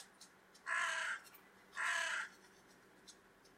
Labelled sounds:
Hooded Crow (Corvus cornix)
- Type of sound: call
- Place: Berlin-Kreuzberg, Germany
- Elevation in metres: 40
- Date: 2022-08-01 08:08